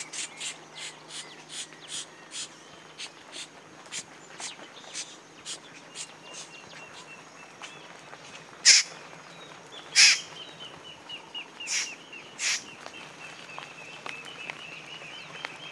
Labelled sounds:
Fasciated Wren (Campylorhynchus fasciatus)
- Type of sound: call